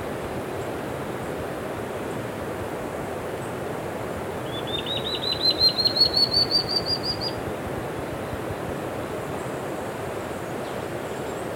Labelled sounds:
Crescent-faced Antpitta (Grallaricula lineifrons)
- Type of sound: song